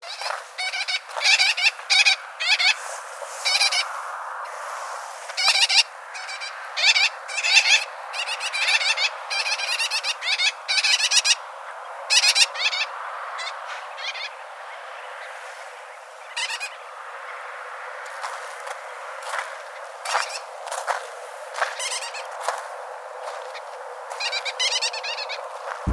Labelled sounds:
Gull-billed Tern (Gelochelidon nilotica)
- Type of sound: flight call
- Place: Kazaly District, Kyzylorda Province, Kazakhstan
- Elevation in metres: 90
- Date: 2014-04-30 05:30